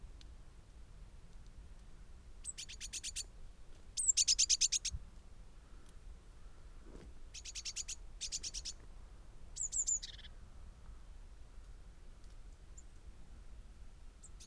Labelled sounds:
Eurasian Blue Tit (Cyanistes caeruleus)
- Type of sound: call
- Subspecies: obscurus
- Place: Ryedale District (near Helperthorpe), North Yorkshire, England, United Kingdom
- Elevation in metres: 80
- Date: 2022-01-25 09:05